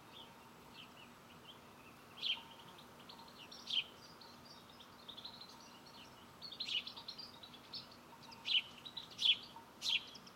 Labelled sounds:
House Sparrow (Passer domesticus)